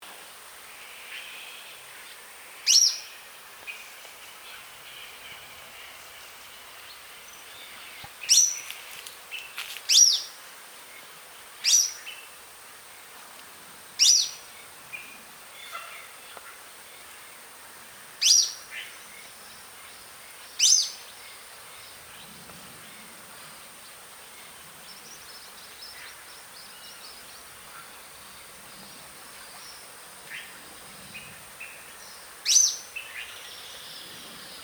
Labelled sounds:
Social Flycatcher (Myiozetetes similis)
- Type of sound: call
- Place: Reserva Ecológica de Guapi Açu (REGUA), RJ, Brazil
- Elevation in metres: 30
- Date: 2017-08-24 08:00
- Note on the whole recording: Typical calls from a bird about 15ft from me in successional forest near wetland